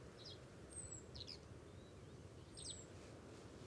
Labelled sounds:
Eurasian Skylark (Alauda arvensis)
- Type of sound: flight call
- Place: Arrondissement de Rochefort (near Moëze), Charente-Maritime, Nouvelle-Aquitaine, France
- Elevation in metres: 0
- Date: 2020-10-24